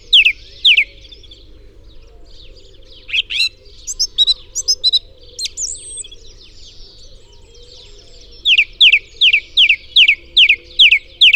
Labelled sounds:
Song Thrush (Turdus philomelos)
- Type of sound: song